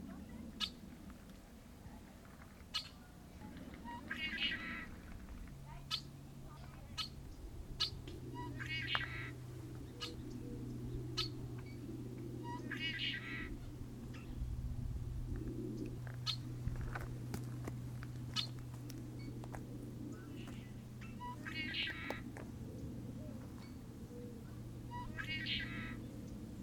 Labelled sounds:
Red-winged Blackbird (Agelaius phoeniceus)
- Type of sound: call, song
- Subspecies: neutralis
- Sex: male
- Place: Lake Skinner County Park, Riverside County, California, United States
- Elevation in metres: 440
- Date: 2016-02-19 16:00
- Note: Spliced